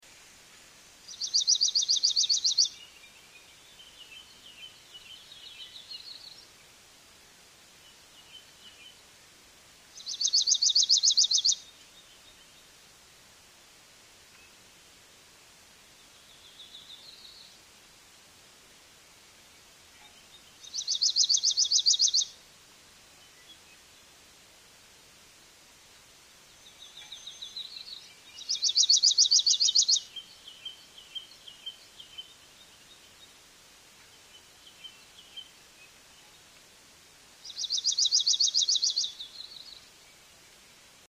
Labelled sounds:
Palm Warbler (Setophaga palmarum)
- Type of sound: song
- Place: Cold Lake, Alberta, Canada
- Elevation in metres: 550
- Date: 2014-06-07 06:30